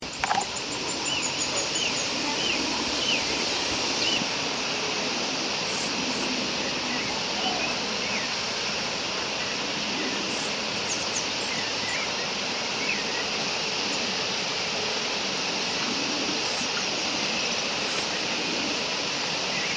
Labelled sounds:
Turquoise Dacnis (Dacnis hartlaubi)
- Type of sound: song
- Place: DMI Agualinda, Apia, Risaralda, Colombia
- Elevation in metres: 1700
- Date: 2012-06-13